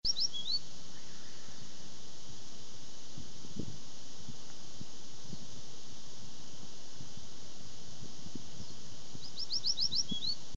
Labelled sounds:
Morelet's Seedeater (Sporophila morelleti)
- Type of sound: call
- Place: San Salvador, San Salvador, San Salvador, El Salvador
- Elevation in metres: 700
- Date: 2013-08-15 10:00